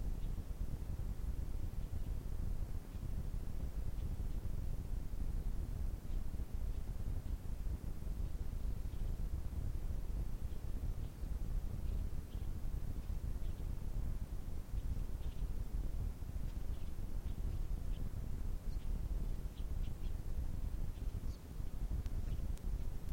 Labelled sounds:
Dark-capped Bulbul (Pycnonotus tricolor)